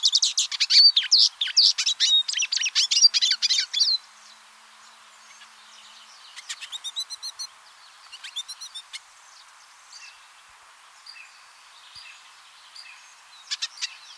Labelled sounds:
Hooded Siskin (Spinus magellanicus)